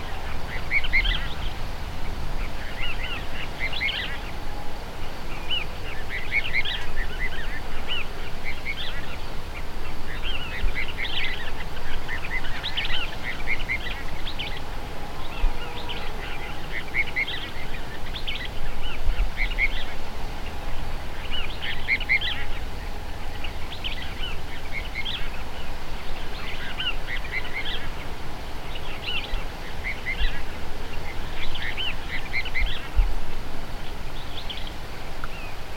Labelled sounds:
Cassin's Kingbird (Tyrannus vociferans)
- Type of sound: song